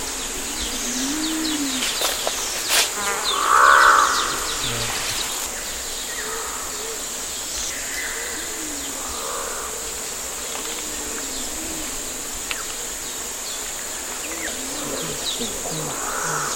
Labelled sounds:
Elegant Imperial Pigeon (Ducula concinna)
- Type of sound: call
- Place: Tanahjampea island, Indonesia
- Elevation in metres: 90
- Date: 2014-10-07 09:30